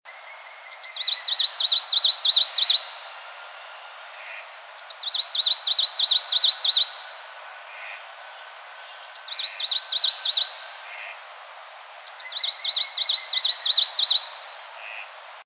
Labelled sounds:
Rufous-crowned Greenlet (Hylophilus poicilotis)
- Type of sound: song
- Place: Itatiaia National Park, Três Picos trail, Itatiaia, Rio de Janeiro, Brazil
- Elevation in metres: 1200
- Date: 1999-10-14 00:00